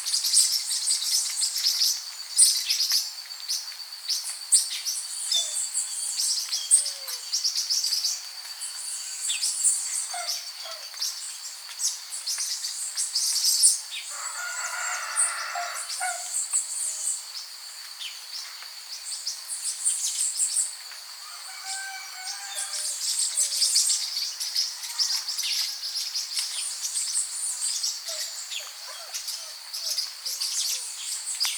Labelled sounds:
Pacific Parrotlet (Forpus coelestis)
- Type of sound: call
- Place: Mindo, Pichincha, Ecuador
- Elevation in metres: 1200
- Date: 2012-03-19 6:57
- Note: calls of a flock in canopy of trees in a garden in Mindo